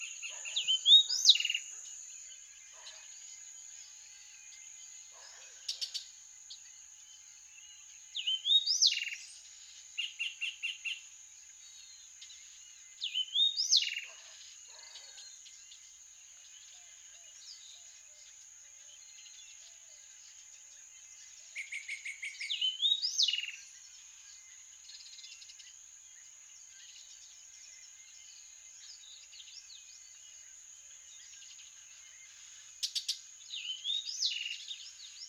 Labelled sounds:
Happy Wren (Pheugopedius felix)
- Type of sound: song
- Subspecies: sonorae
- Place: Salina, Sinaloa, Mexico
- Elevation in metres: 0
- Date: 2020-06-27 09:00